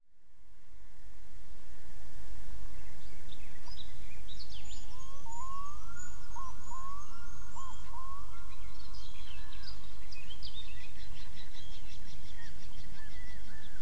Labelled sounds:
Black-throated Loon (Gavia arctica)
- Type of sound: call, dawn song, song
- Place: Hällögern; Västerbotten, Sweden
- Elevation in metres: 0
- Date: 2022-07-12 02:00